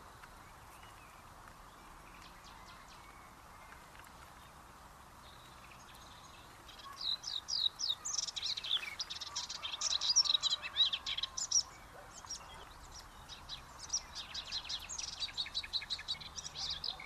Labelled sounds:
Melodious Warbler (Hippolais polyglotta)
- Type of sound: song